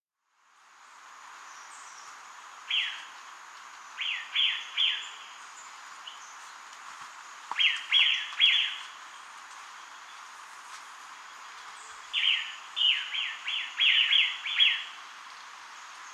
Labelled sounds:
Yungas Manakin (Chiroxiphia boliviana)
- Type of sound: call
- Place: San Pedro area, Cuzco, Peru
- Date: 2009-07-30 12:00
- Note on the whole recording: ID certainty 100%. (Archiv. tape 547 side A track 33 seq. A)